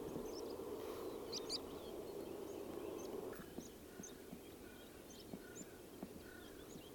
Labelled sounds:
Meadow Pipit (Anthus pratensis)
- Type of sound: flight call
- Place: Saint-Denis-d'Anjou, Mayenne, Pays de la Loire, France
- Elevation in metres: 50
- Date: 2021-03-30 08:00